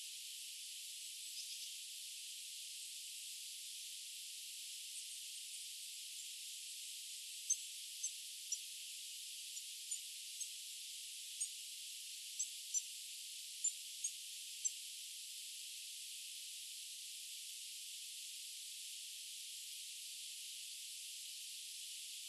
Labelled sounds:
Willow Tit (Poecile montanus)
- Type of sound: call